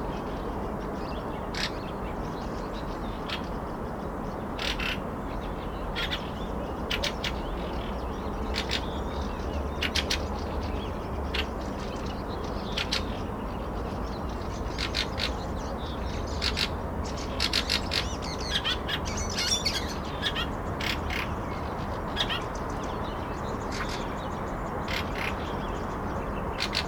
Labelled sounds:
Fieldfare (Turdus pilaris)